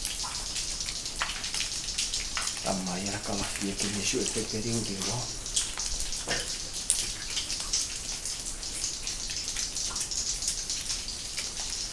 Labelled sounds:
White-rumped Swiftlet (Aerodramus spodiopygius)
- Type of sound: echolocation clicks